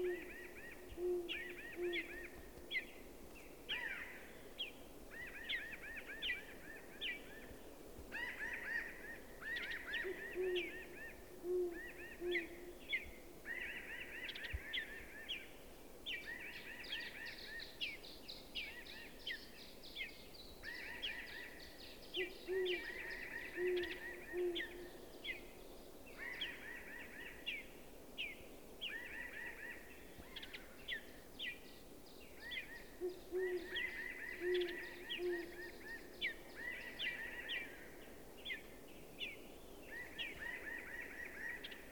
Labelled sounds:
Great Horned Owl (Bubo virginianus)
- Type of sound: song